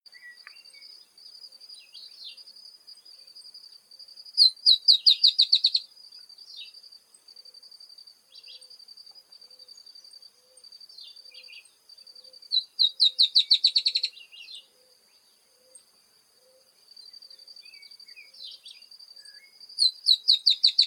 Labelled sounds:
Dusky-tailed Antbird (Drymophila malura)
- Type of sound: song
- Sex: male
- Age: adult
- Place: Laurentino, Santa Catarina, Brazil
- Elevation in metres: 550
- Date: 2019-12-29 08:30